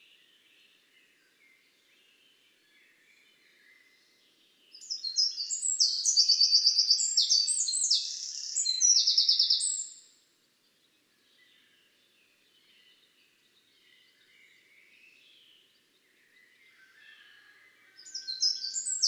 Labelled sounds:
Eurasian Wren (Troglodytes troglodytes)
- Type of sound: song